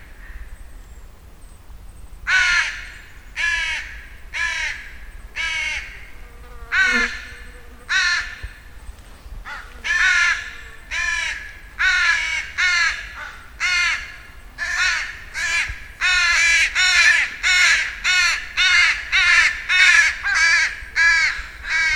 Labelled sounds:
American Crow (Corvus brachyrhynchos)
- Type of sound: call